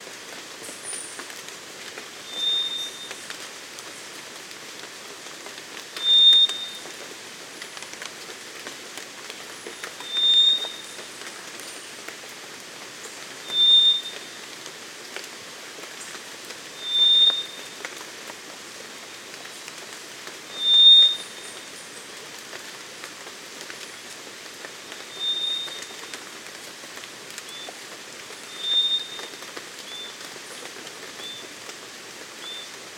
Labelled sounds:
Rufous-throated Solitaire (Myadestes genibarbis)
- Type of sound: call
- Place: Edmond Forest Reserve, St Lucia
- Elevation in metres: 420
- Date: 2005-07-09 12:30
- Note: heavy rain